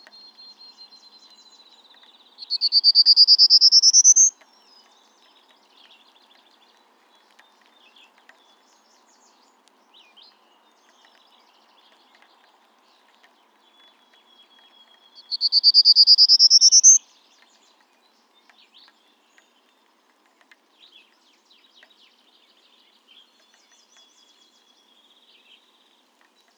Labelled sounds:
Prairie Warbler (Setophaga discolor)
- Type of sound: song